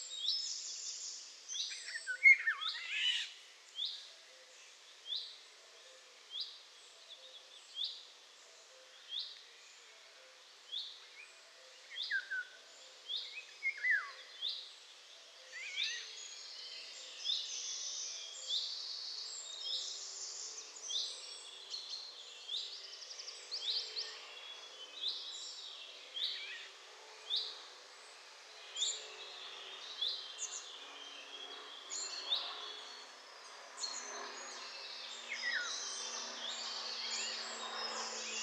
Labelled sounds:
Eurasian Golden Oriole (Oriolus oriolus)
- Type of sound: call, flight call, song
- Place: Les Bréviaires, Yvelines, Île-de-France, France
- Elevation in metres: 170
- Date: 2020-05-22 05:30